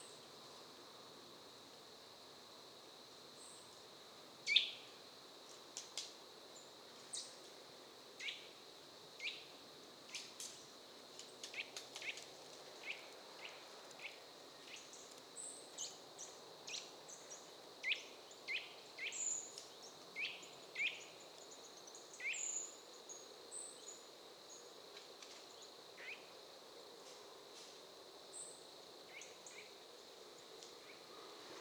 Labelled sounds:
Eurasian Nuthatch (Sitta europaea)